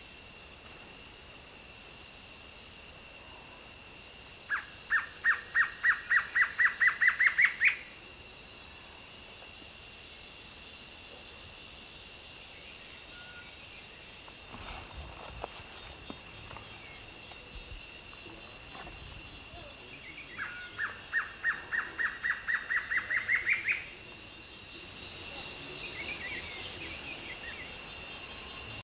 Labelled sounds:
Black-crested Antshrike (Sakesphorus canadensis)
- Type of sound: Song